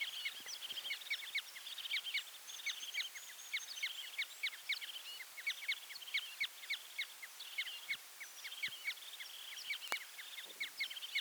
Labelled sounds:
Red Crossbill (Loxia curvirostra)
- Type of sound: alarm call, call
- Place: Bellefontaine, Jura, Bourgogne-Franche-Comté, France
- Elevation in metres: 1200
- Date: 2021-01-01 08:00